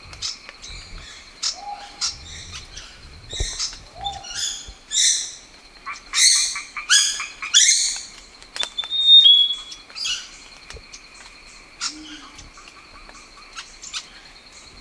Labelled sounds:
Mountain Tailorbird (Phyllergates cucullatus)